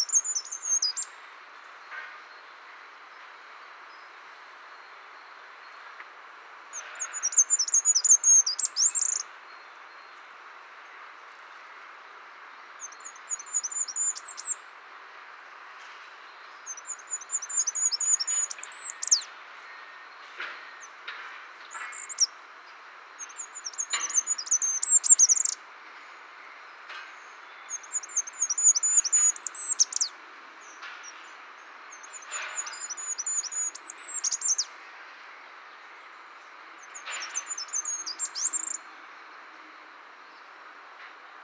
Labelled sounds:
Goldcrest (Regulus regulus)
- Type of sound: song